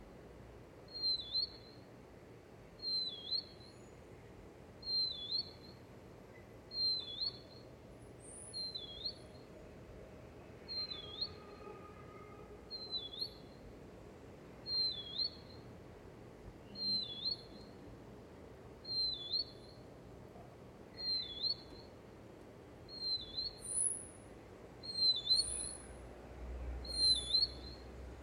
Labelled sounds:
Band-winged Nightjar (Systellura longirostris)
- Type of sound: song
- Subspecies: longirostris
- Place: Jardim Icaraí, Niterói, Rio de Janeiro, Brazil
- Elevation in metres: 10
- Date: 2023-07-25 05:55